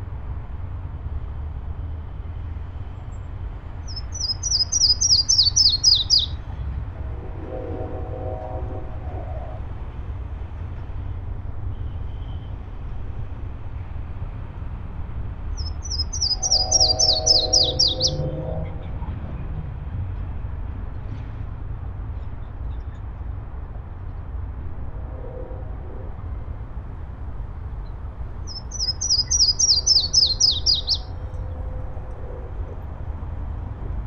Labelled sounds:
Yellow-throated Warbler (Setophaga dominica)
- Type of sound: song